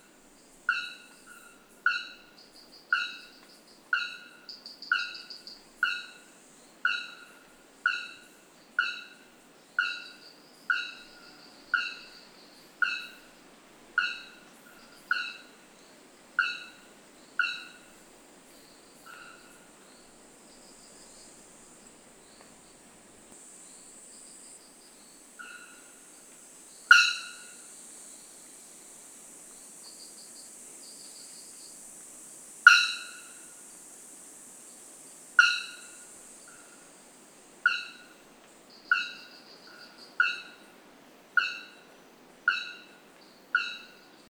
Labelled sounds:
Bearded Bellbird (Procnias averano)
- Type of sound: canto